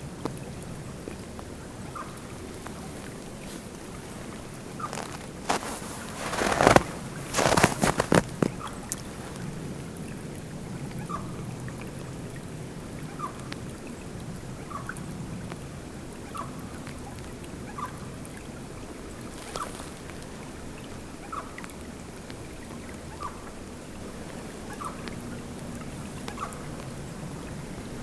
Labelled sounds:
Eurasian Jay (Garrulus glandarius)
- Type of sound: song